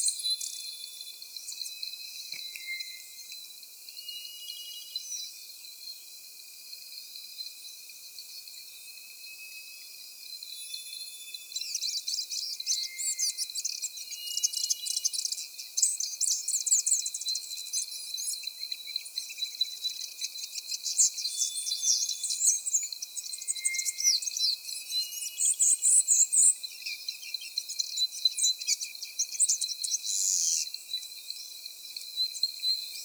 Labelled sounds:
Antillean Siskin (Spinus dominicensis)
- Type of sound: song